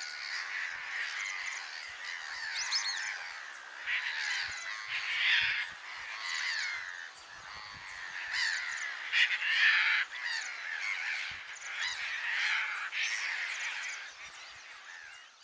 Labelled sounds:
Grey-headed Gull (Chroicocephalus cirrocephalus)
- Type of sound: call